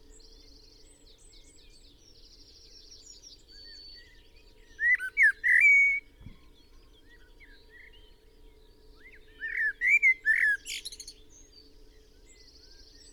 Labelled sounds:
Common Blackbird (Turdus merula)
- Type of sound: song